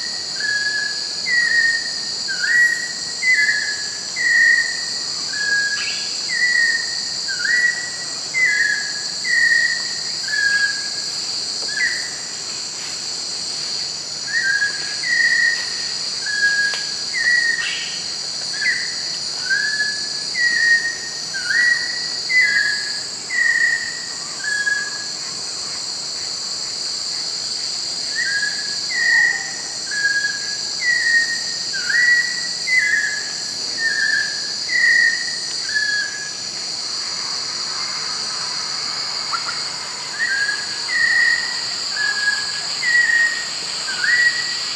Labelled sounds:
White-necked Thrush (Turdus albicollis)
- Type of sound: song